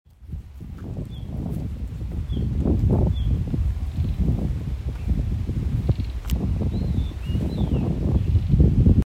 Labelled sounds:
Yellow-rumped Flycatcher (Ficedula zanthopygia)
- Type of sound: call, song
- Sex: male
- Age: adult
- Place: Lvshuiwan Wetland Park (near Nan Jing Shi), Jiang Su Sheng, China
- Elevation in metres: 10
- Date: 2021-05-02 16:53